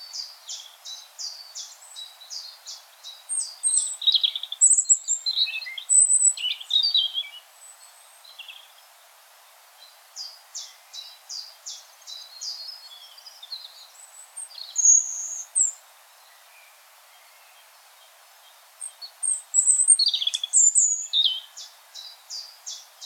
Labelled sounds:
European Robin (Erithacus rubecula)
- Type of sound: song